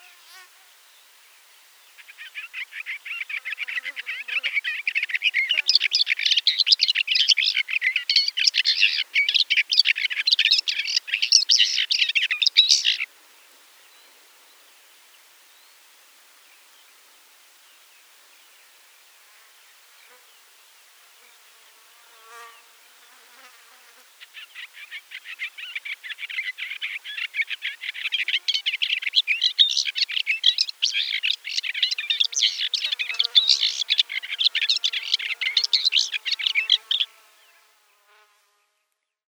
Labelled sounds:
Booted Warbler (Iduna caligata)
- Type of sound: song